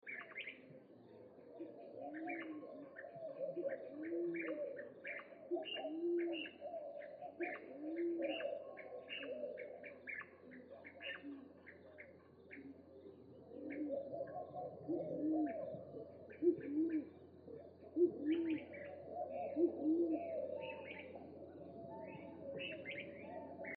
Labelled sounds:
Band-tailed Pigeon (Patagioenas fasciata)
- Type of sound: song
- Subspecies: fasciata
- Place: Portal, Arizona, United States
- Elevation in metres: 1400
- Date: 2022-06-30 05:16